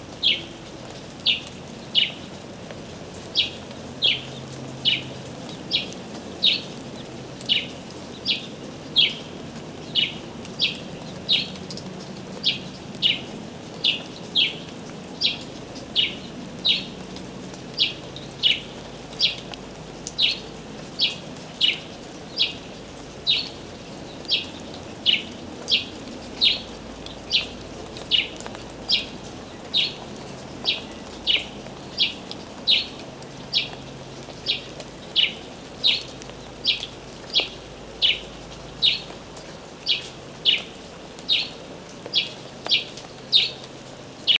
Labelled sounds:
Southern Grey-headed Sparrow (Passer diffusus)
- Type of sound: call